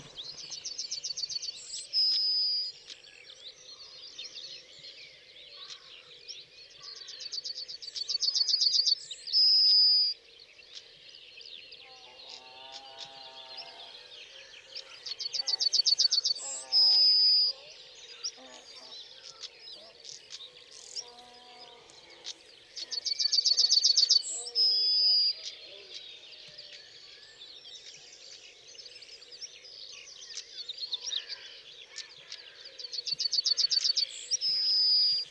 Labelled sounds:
Yellowhammer (Emberiza citrinella)
- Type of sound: song
- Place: Les Bréviaires, Yvelines, Île-de-France, France
- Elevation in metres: 170
- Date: 2020-05-24 06:00